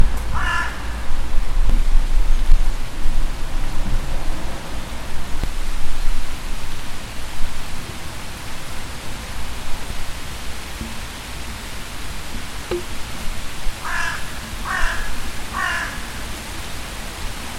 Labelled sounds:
Carrion Crow (Corvus corone)
- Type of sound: call
- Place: Georg-August-Universität Göttingen near to Max planck institute, Göttingen, Germany
- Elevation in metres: 180
- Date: 2017-09-25 15:30
- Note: Three males perched in the canopy of a tree into a pasture doing fasts movements and some aggresive displays between them. Recording distance was 8 meters